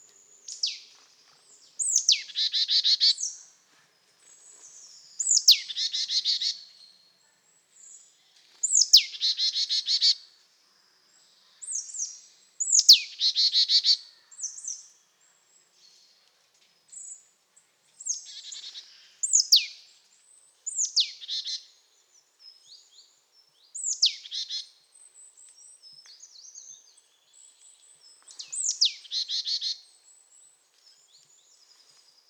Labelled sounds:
Marsh Tit (Poecile palustris)
- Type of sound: alarm call, call, flight call
- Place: Arbonne-la-Forêt, Seine-et-Marne, Île-de-France, France
- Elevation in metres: 80
- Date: 2021-01-31 08:00